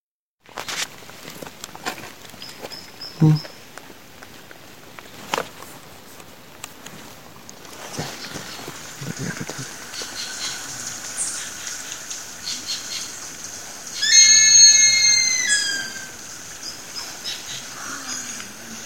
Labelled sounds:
Solitary Eagle (Buteogallus solitarius)
- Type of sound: call
- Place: Santa María, Boyacá, Colombia
- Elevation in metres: 1100
- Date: 2018-05-05 10:30